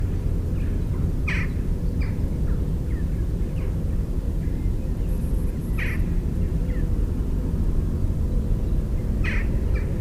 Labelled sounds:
Western Jackdaw (Coloeus monedula)
- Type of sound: call
- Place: 's-Gravenzande, Westland, Zuid-Holland, Netherlands
- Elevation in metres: 0
- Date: 2021-06-14 05:29